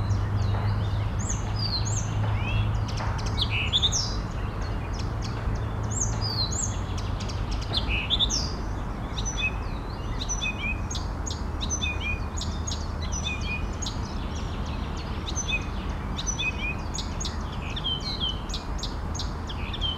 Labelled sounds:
Blyth's Reed Warbler (Acrocephalus dumetorum)
- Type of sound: song